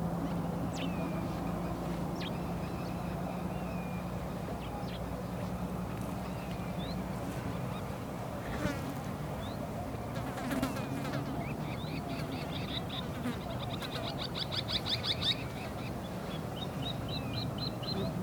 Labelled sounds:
Scissor-tailed Kite (Chelictinia riocourii)